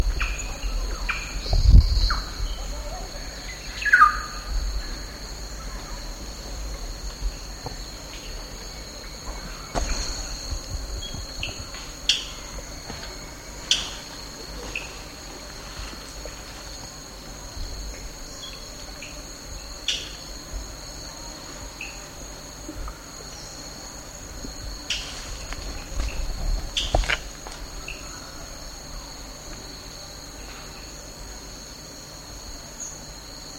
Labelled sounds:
Hair-crested Drongo (Dicrurus hottentottus)
- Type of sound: song
- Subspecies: leucops
- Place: Siau Island, Indonesia
- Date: 1998-08-06
- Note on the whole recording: Previously published on AVoCet as AV5066. Certainty: 100%. ID determined by: not specifically indicated; recordist normally sees birds recorded and indicates if any question. GPS: Estimate from Google Earth